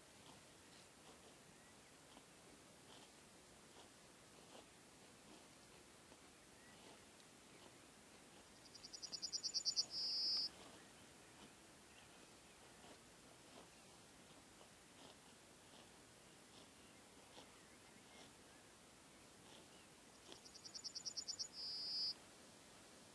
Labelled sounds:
Yellowhammer (Emberiza citrinella)
- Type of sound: song